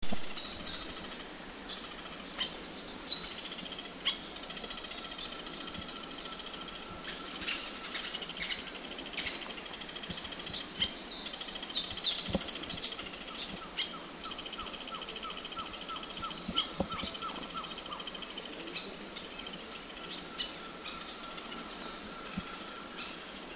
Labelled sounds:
Rufous-capped Spinetail (Synallaxis ruficapilla)
- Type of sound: song
- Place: Reserva, Paraná, Brazil
- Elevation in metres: 600
- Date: 2016-08-13 07:00